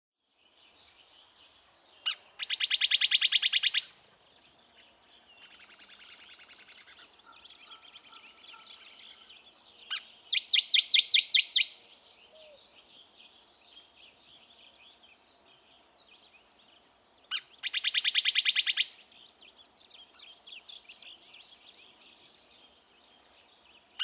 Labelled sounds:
Canyon Towhee (Melozone fusca)
- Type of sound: song
- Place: Proctor parking and trailhead, Madera Canyon, Arizona, United States
- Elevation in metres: 1300
- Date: 2012-08-07 05:40